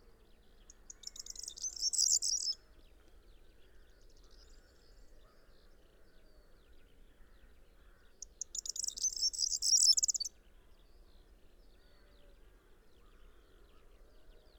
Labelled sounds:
Corn Bunting (Emberiza calandra)
- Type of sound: song